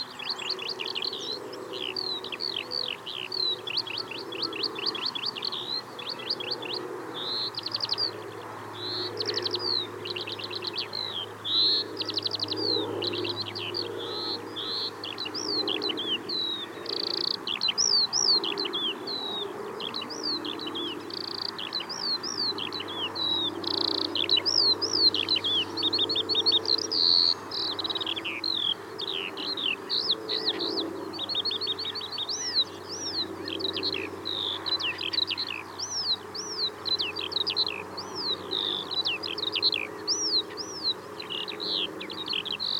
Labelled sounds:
Eurasian Skylark (Alauda arvensis)
- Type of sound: song